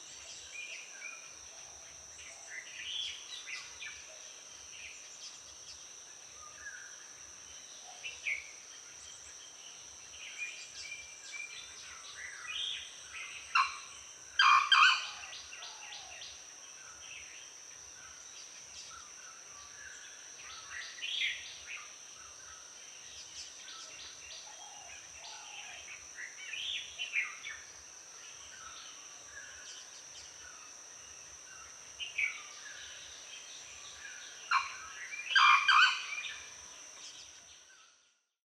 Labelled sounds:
Sri Lanka Junglefowl (Gallus lafayettii)
- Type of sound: song